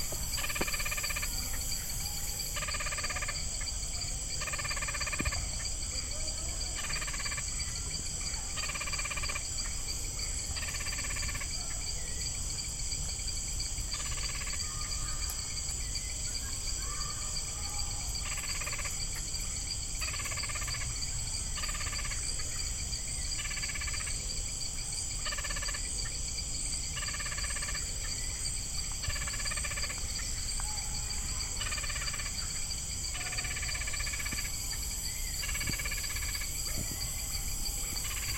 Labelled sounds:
McConnell's Spinetail (Synallaxis macconnelli)
- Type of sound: song
- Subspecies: obscurior
- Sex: male
- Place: Serra do Navio, AP, Brazil
- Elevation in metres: 170
- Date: 2014-03-01 16:00
- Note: in road cut alongside degraded varzea